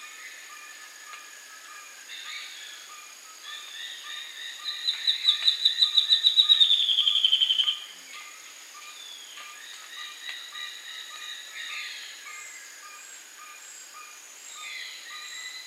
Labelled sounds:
Rufous-faced Antbird (Myrmelastes rufifacies)
- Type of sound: song